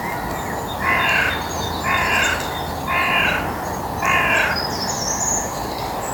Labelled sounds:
Carrion Crow (Corvus corone)
- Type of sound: call
- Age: adult
- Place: Vordenstein (near Schoten), Antwerpen, Vlaams Gewest, Belgium
- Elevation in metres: 10
- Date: 2019-05-12